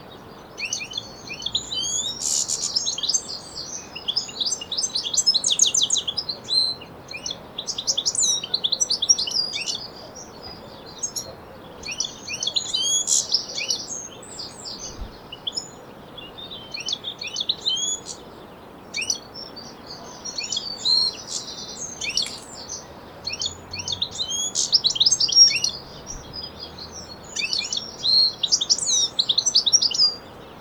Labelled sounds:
European Goldfinch (Carduelis carduelis)
- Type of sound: subsong